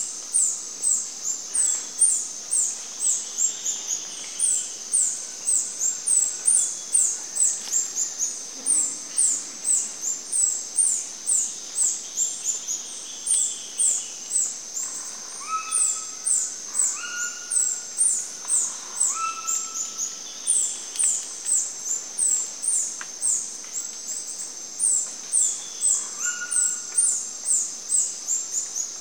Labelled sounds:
Reddish Hermit (Phaethornis ruber)
- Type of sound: song